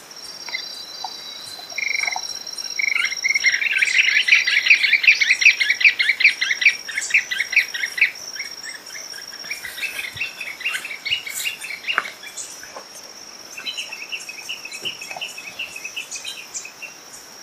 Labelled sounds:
Yellow Tyrannulet (Capsiempis flaveola)
- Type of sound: song
- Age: adult
- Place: Fazenda Grotão, Planaltina, Brasilia, Distrito Federal, Brazil
- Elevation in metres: 1000
- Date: 2022-04-09 16:23